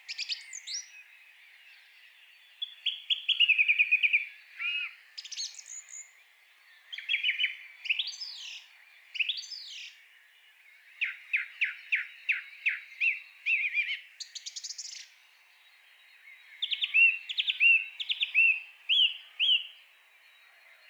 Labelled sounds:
Song Thrush (Turdus philomelos)
- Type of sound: song